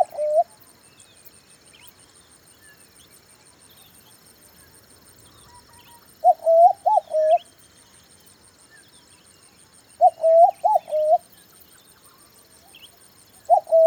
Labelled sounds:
Bar-shouldered Dove (Geopelia humeralis)
- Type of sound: song